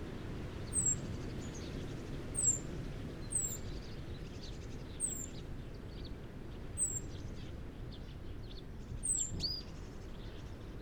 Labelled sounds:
Coal Tit (Periparus ater)
- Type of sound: call